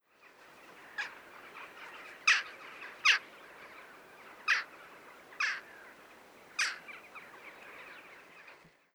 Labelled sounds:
Western Jackdaw (Coloeus monedula)
- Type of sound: flight call
- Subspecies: soemmerringii
- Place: Lange, Kastre Rural Municipality, Tartu maakond, Estonia
- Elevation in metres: 40
- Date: 2020-12-02 11:00
- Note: Kyak calls. HPF